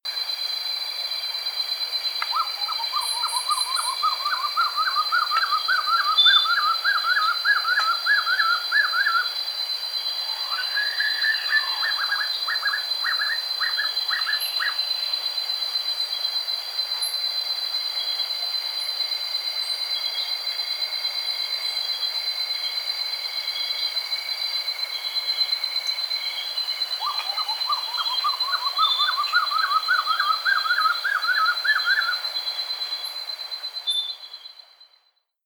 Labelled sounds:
Lyre-tailed Nightjar (Uropsalis lyra)
- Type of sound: song
- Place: RNA Arrierito Anqioqueño, Anorí, Antioquia, Colombia
- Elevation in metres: 1600
- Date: 2020-03-09 05:30